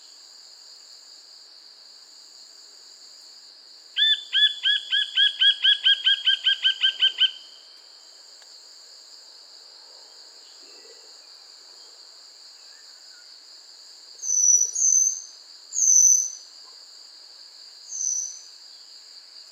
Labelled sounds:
Bay Woodpecker (Blythipicus pyrrhotis)
- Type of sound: song